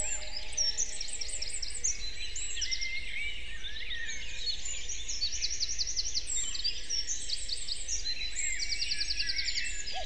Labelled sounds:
Common Cuckoo (Cuculus canorus)
- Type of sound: song